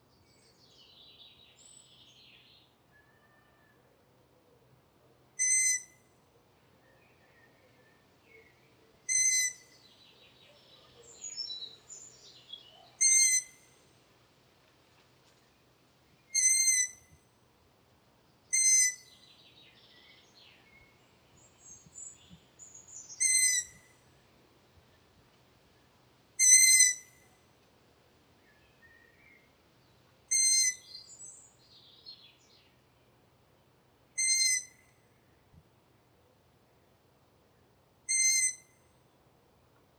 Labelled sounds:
Long-eared Owl (Asio otus)